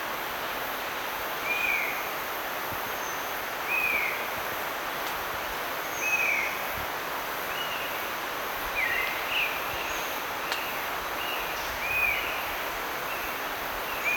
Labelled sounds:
White-chested Alethe (Chamaetylas fuelleborni)
- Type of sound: call